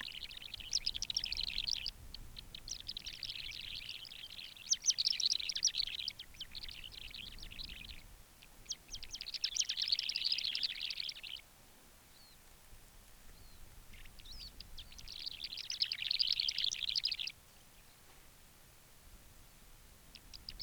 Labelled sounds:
Mediterranean Short-toed Lark (Alaudala rufescens)